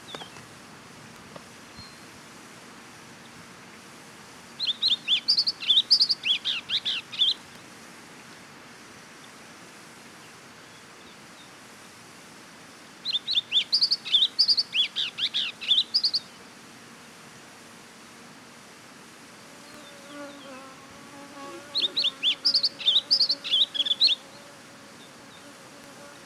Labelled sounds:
Plumbeous Seedeater (Sporophila plumbea)
- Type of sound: song